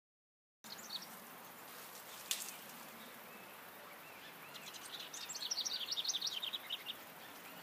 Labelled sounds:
House Wren (Troglodytes aedon)
- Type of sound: call, song
- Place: Guadalupe, Guadalupe, Nuevo León, Mexico
- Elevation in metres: 480
- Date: 2017-10-29 09:30
- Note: There was a lot of birds in the vegetation of the river I could not see who this song belonged I appreciate your help